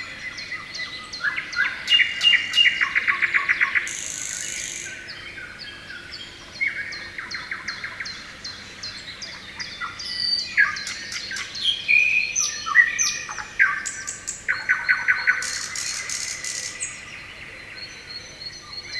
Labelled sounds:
Thrush Nightingale (Luscinia luscinia)
- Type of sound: song